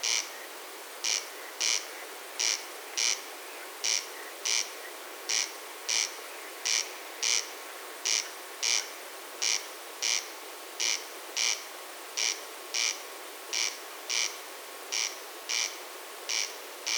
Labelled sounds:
Corn Crake (Crex crex)
- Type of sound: song